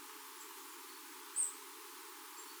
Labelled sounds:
European Robin (Erithacus rubecula)
- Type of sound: alarm call
- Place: Bobingen / Schwettinger -in Bayern, Germany
- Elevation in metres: 516
- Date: 2018-07-09